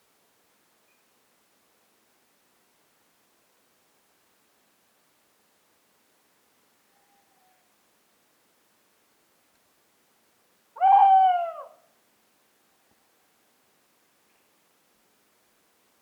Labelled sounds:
Tawny Owl (Strix aluco)
- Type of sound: song